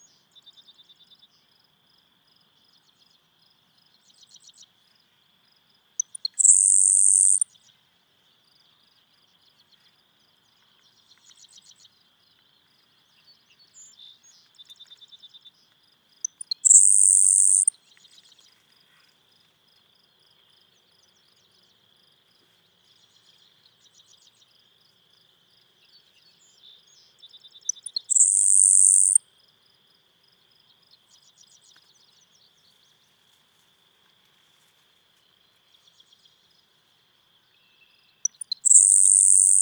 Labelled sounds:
Grasshopper Sparrow (Ammodramus savannarum)
- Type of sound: song